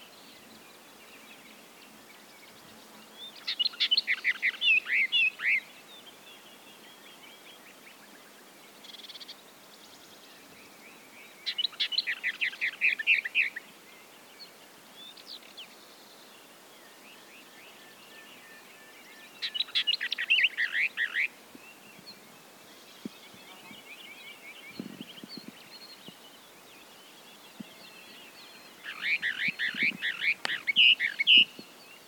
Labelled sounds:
Western Orphean Warbler (Curruca hortensis)
- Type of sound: song